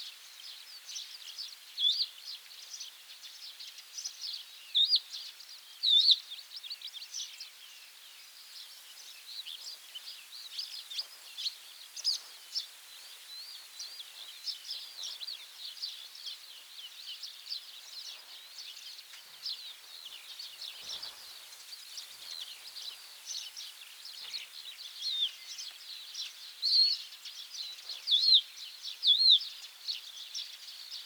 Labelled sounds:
Crested Lark (Galerida cristata)